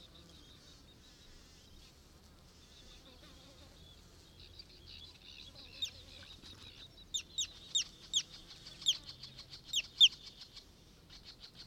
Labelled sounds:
Arctic Tern (Sterna paradisaea)